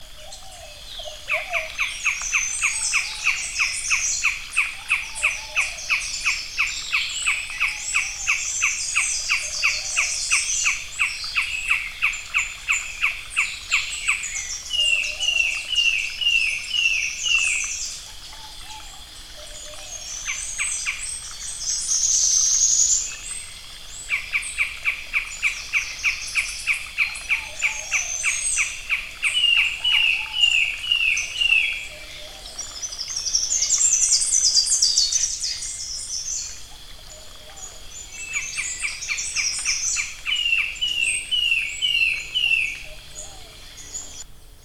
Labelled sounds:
White-crowned Tapaculo (Scytalopus atratus)
- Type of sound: song
- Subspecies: nigricans
- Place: Finca Monteverde at Olinda II, Merida, Venezuela
- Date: 2000-07-27 08:00
- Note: ID certainty 100%. (Archiv. tape 113 side A track 30 seq. C)